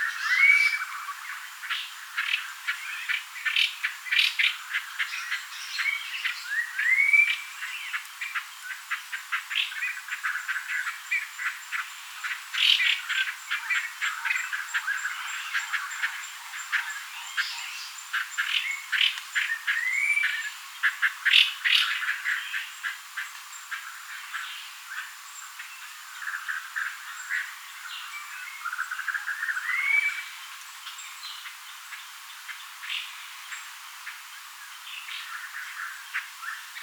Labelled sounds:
Tanzanian Illadopsis (Illadopsis distans)